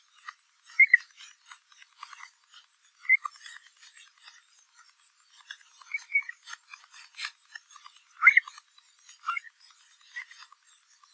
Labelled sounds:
Lichtenstein's Sandgrouse (Pterocles lichtensteinii)